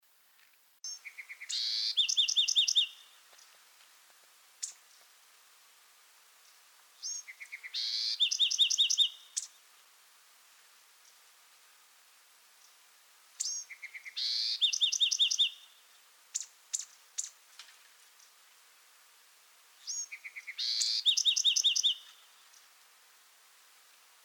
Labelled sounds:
Bewick's Wren (Thryomanes bewickii)
- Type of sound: song
- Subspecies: charienturus
- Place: Arrastre Creek at 3N03, San Bernardino Mountains, San Bernardino, California, United States
- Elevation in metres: 1700
- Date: 2000-07-09 07:50